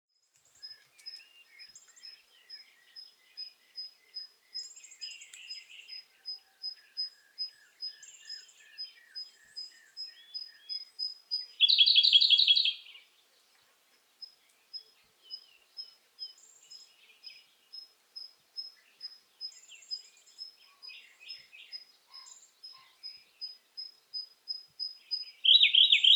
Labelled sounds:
Siberian Blue Robin (Larvivora cyane)
- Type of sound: song
- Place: Laoyugou, Beijing, Beijing Shi, China
- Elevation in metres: 1300
- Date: 2020-05-29 06:30